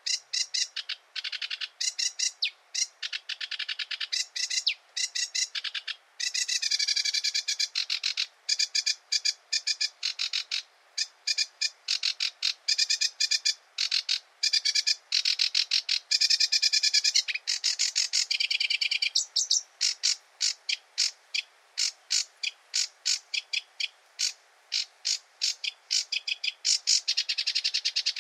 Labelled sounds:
Sedge Warbler (Acrocephalus schoenobaenus)
- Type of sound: song